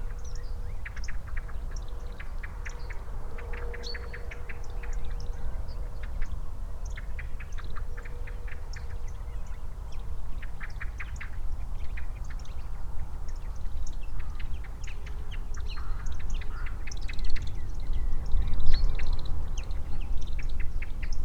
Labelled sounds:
Common Blackbird (Turdus merula)